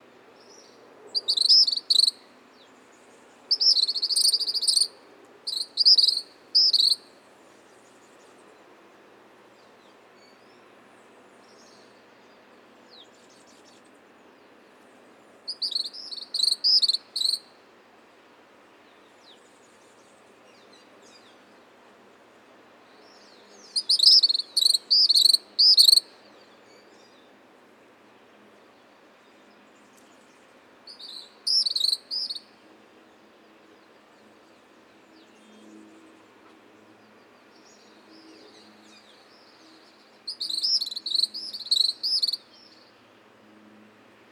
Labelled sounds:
Grey Kingbird (Tyrannus dominicensis)
- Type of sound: call
- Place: Castries, St Lucia
- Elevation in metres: 20
- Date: 1998-03-03 11:00